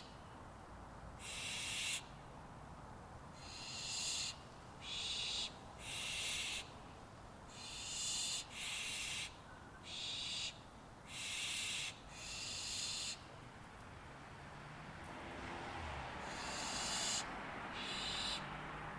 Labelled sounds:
Western Barn Owl (Tyto alba)